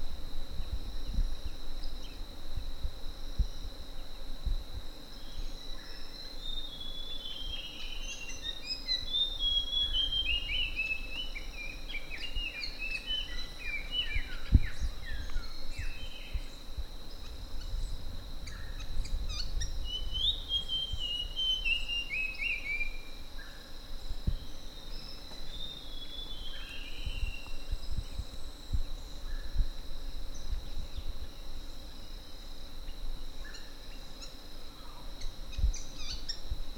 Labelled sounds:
Streak-breasted Fantail (Rhipidura dedemi)
- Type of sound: song